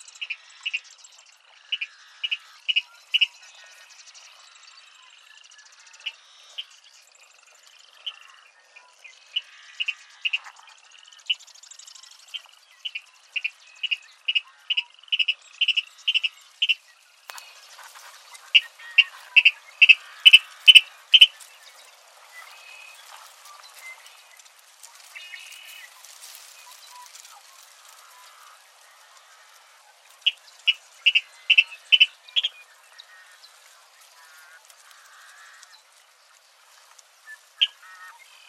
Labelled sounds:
Virginia Rail (Rallus limicola)
- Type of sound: song